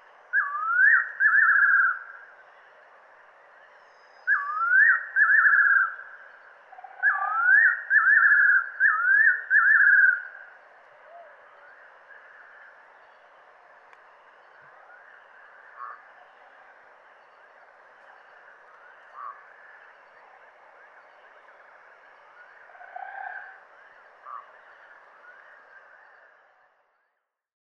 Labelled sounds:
Fiery-necked Nightjar (Caprimulgus pectoralis)
- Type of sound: song